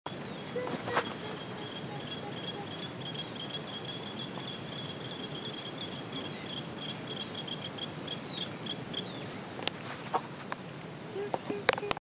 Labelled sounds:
Nubian Woodpecker (Campethera nubica)
- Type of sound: song
- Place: Oldoinyo Sambu, Arusha, Tanzania
- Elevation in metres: 1400
- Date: 2018-12-01 08:30